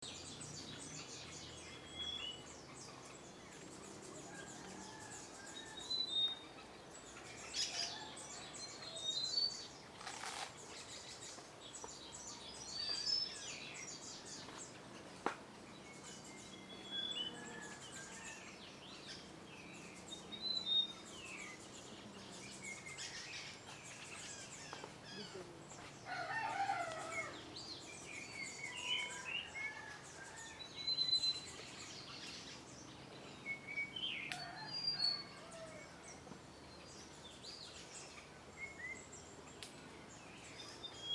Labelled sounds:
Mountain Tailorbird (Phyllergates cucullatus)
- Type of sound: song
- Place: Hingyon, Ifugao, Cordillera Administrative Region, Philippines
- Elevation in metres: 1400
- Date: 2017-11-14 07:19
- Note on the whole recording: Bird is calling from a tall-grass hillside, interspersed with low trees